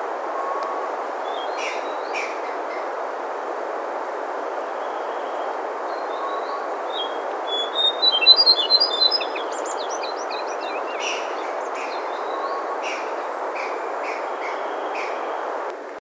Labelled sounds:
Rusty-bellied Shortwing (Brachypteryx hyperythra)
- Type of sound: song